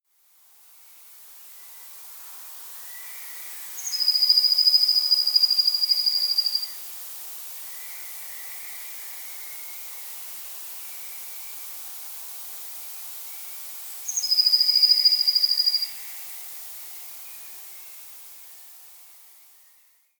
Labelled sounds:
Eurasian Blue Tit (Cyanistes caeruleus)
- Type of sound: song
- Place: Arnhem, Arnhem, Gelderland, Netherlands
- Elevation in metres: 10
- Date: 2019-03-27 04:43
- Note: At night, still a full hour before sunrise